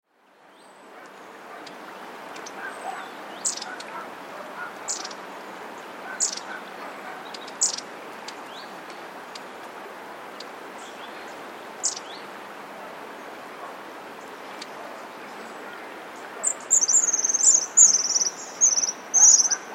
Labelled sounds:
Long-tailed Tit (Aegithalos caudatus)
- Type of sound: alarm call, call, song
- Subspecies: taiti
- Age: adult, juvenile
- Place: A Telleira, Brión, A Coruña, Galicia, Spain
- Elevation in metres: 30
- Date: 2020-11-09 17:30
- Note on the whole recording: Song and "Sirrut calls" of an anxious flock